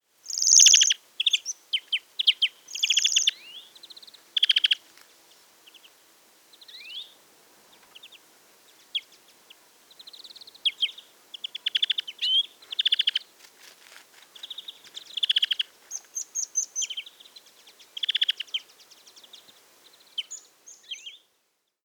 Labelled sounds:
European Greenfinch (Chloris chloris)
- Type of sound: song
- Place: Træna, Nordland, Norway
- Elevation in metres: 0
- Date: 2015-05-25 10:30